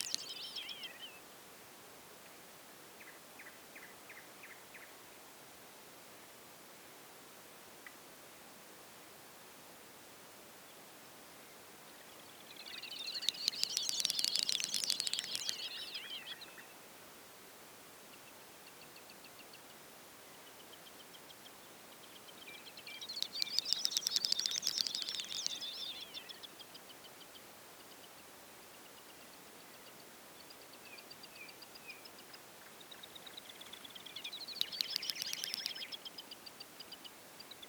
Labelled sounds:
Great Snipe (Gallinago media)
- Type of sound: song